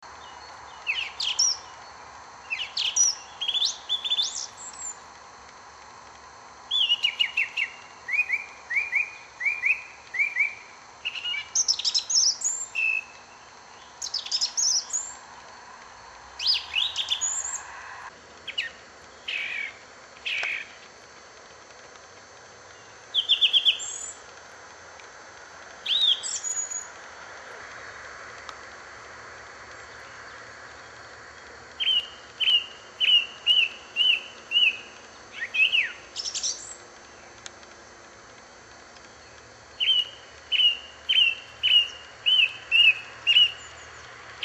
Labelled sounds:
Song Thrush (Turdus philomelos)
- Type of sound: song
- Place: Esbjerg, Esbjerg Municipality, Region Syddanmark, Denmark
- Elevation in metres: 0
- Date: 2008-03-27